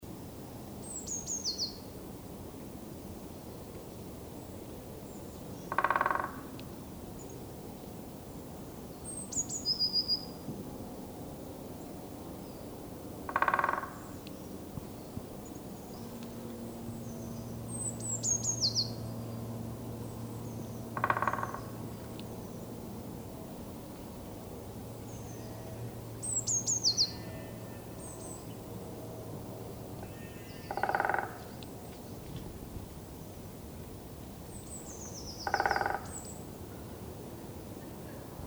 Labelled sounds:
Great Spotted Woodpecker (Dendrocopos major)
- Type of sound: drumming
- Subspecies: pinetorum
- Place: Beacon Hill, Northumberland, United Kingdom
- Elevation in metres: 183
- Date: 2011-01-29 09:30